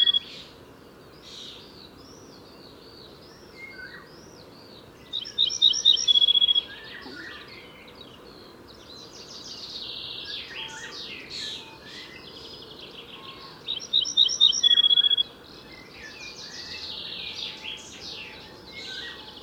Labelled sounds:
Ortolan Bunting (Emberiza hortulana)
- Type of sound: song